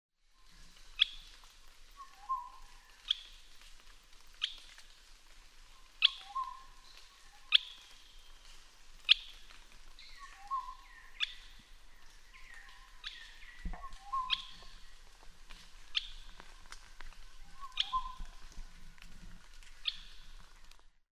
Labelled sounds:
African Goshawk (Accipiter tachiro)
- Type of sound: call
- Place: Kibale National Park, Western Region, Uganda
- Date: 2022-06-20 08:00